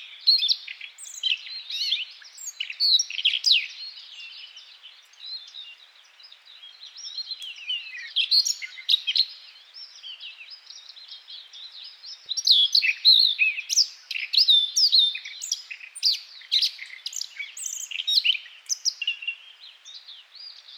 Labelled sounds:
Siberian Rubythroat (Calliope calliope)
- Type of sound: song